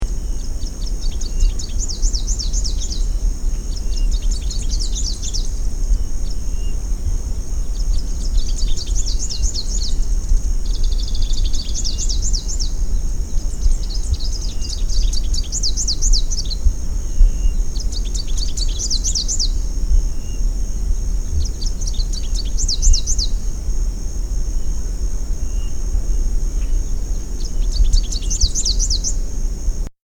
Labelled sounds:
Rufous-capped Warbler (Basileuterus rufifrons)
- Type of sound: song
- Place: Parque Yaguarundi, Mexico
- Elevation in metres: 40
- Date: 2012-01-08